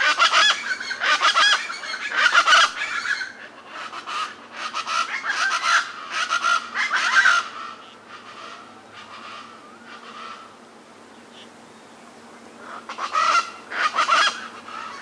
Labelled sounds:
Plain Chachalaca (Ortalis vetula)
- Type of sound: call